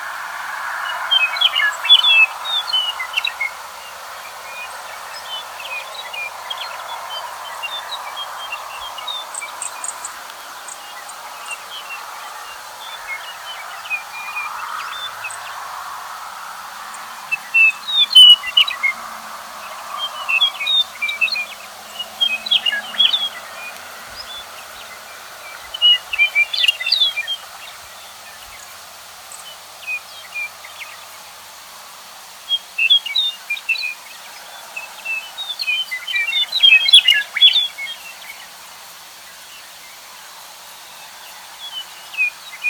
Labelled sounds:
Grasshopper Sparrow (Ammodramus savannarum)